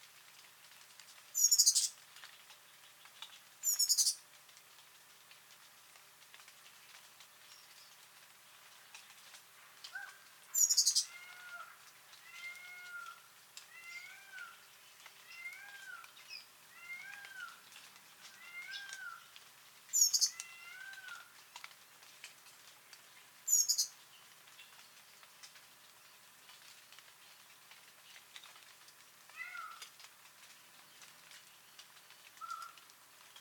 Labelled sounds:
Brown-streaked Flycatcher (Muscicapa williamsoni)
- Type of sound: call
- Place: Sandfire Roadhouse, Shire of Broome, Western Australia, Australia
- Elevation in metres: 30
- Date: 2020-10-14 06:31
- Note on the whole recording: Vagrant bird (first record for Australia); confirmed by DNA sequence from analysis of faeces (DNA extraction undertaken at Australian Centre for Wildlife Genomics, Australian Museum; sequence matching completed at Avian Evolution Lab at National University of Singapore). Presumed juvenile. Present in small mango orchard at Sandfire Roadhouse. Clicking noises in background are waterdrops (dew) falling off leaves and hitting leaf litter. Recording amplified, with minor noise removal and high pass filter (to 4000 kHz). First call type regularly heard and perhaps the typical call type of this species; final four calls from 0:37 given when catching a (winged) insect